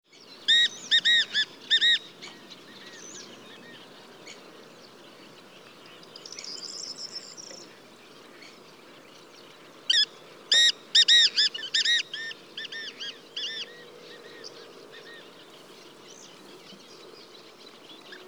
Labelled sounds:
Black Francolin (Francolinus francolinus)
- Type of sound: song
- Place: Çukurkamış, Karataş, Adana Province, Turkey
- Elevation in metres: 0
- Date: 2000-05-03 20:00